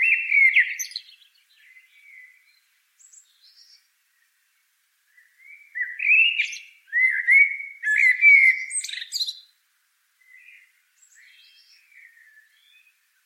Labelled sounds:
Common Blackbird (Turdus merula)
- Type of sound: song